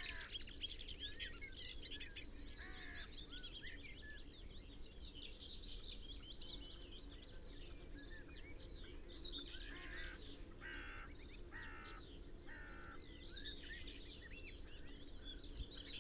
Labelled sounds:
Lesser Whitethroat (Curruca curruca)
- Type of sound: song